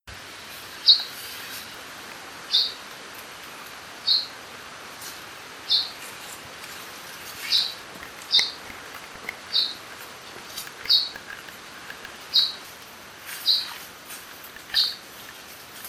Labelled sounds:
Red Tanager (Piranga flava)
- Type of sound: call, song
- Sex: male
- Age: adult
- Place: Aparecida de Goiânia, ( Serra das Areias), Brazil
- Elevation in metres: 850
- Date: 2021-01-23 8:58